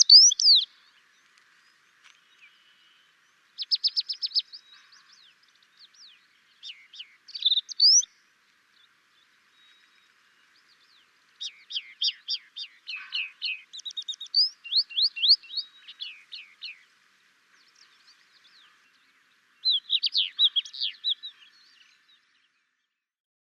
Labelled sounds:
Sykes's Lark (Galerida deva)
- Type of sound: song